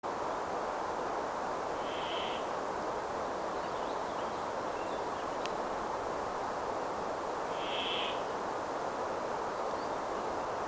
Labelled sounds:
Brambling (Fringilla montifringilla)
- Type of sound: call, song
- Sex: male
- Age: adult
- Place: Momskiy Natsional'nyy Ulus, Sakha Republic, Russian Federation
- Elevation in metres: 420
- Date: 2021-06-16 23:00